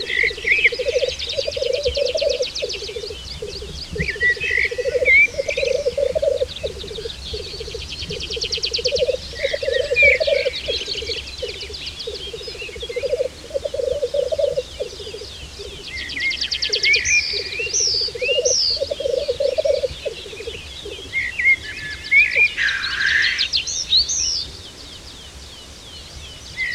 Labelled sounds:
Black Grouse (Lyrurus tetrix)
- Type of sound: song